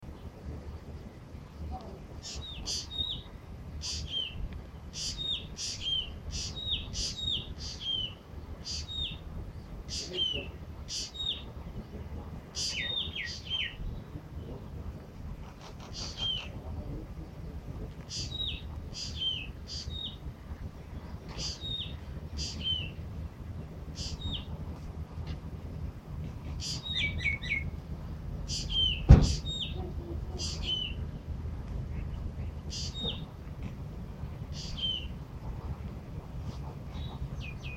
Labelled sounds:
Black Drongo (Dicrurus macrocercus)
- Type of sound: call
- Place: Gajaldoba, West Bengal, India
- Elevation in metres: 150
- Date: 2016-03-05 07:05